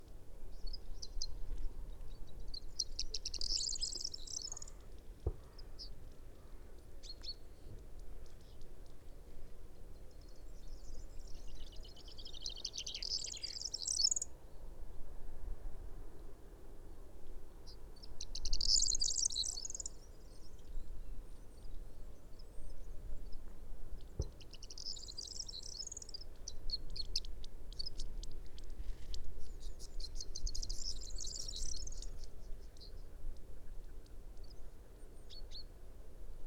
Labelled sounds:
Corn Bunting (Emberiza calandra)
- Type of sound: call, flight call, song
- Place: Ryedale District (near West Lutton), North Yorkshire, England, United Kingdom
- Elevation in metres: 90
- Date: 2015-03-14 08:26